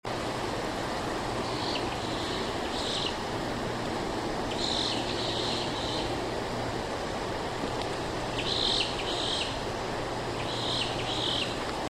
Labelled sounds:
Hooded Cuckooshrike (Coracina longicauda)
- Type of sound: call
- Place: Ambua Lodge, Southern Highlands, Papua New Guinea
- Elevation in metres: 2100
- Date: 2013-07-14 14:00
- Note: The usual call, given both rest and in flight